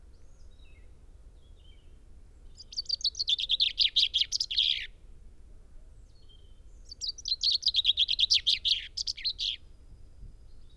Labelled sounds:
Common Chaffinch (Fringilla coelebs)
- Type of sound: song
- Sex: male
- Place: Ryedale (near West Lutton), North Yorkshire, England, United Kingdom
- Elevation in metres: 100
- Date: 2015-02-07 08:23